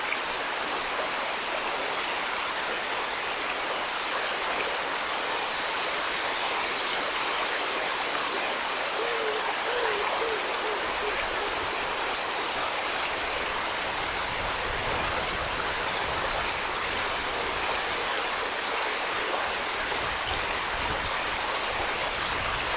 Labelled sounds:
Blue-cheeked Flowerpecker (Dicaeum maugei)
- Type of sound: song
- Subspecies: maugei
- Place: Wetar Island, Indonesia
- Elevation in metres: 190
- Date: 2014-10-11 15:30